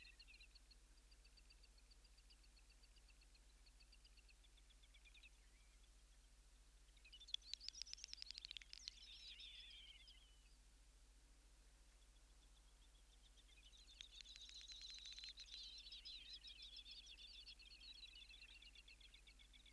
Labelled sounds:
Great Snipe (Gallinago media)